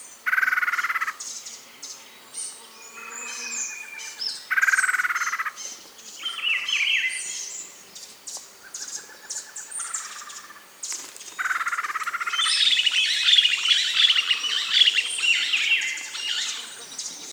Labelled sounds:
Planalto Slaty Antshrike (Thamnophilus pelzelni)